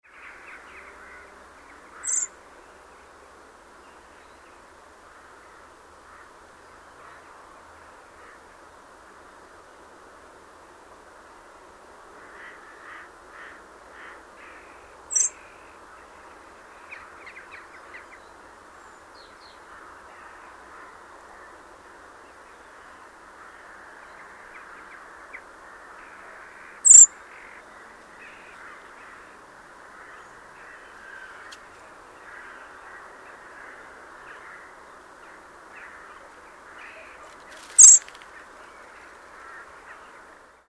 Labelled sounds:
Common Blackbird (Turdus merula)
- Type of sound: contact call female
- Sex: female
- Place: MPWiK Warsaw Vistula River Warsaw, Poland
- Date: 2010-03-12 17:00
- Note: contact call of female in the recording before